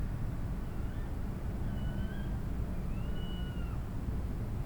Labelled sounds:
Tawny Owl (Strix aluco)
- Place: Oldenburg, Niedersachsen, Germany
- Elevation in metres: 10
- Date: 2023-09-26 00:29
- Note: Nocmig recording, what do you think? Thanks in advance!